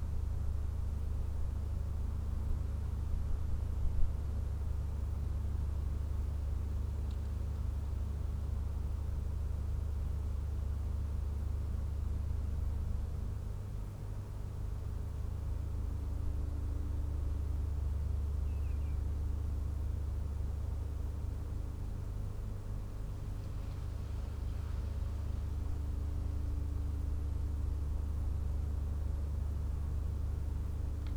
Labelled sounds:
Common Greenshank (Tringa nebularia)
- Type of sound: nocturnal flight call